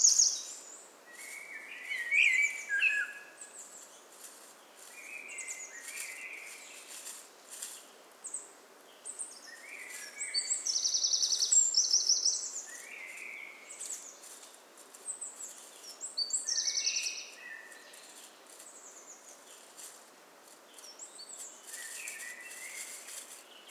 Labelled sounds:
Eurasian Wren (Troglodytes troglodytes)
- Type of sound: song